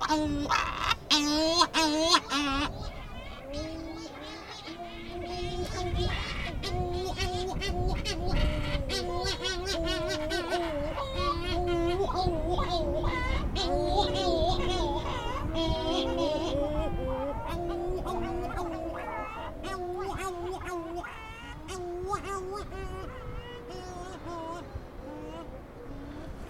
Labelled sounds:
Cory's Shearwater (Calonectris borealis)
- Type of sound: song